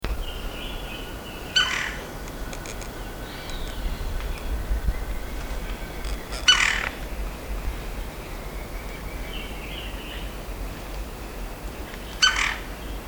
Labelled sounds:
Green-barred Woodpecker (Colaptes melanochloros)
- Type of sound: call
- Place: Rio de Janeiro; Itatiaia National Park, Brazil
- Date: 1997-12-26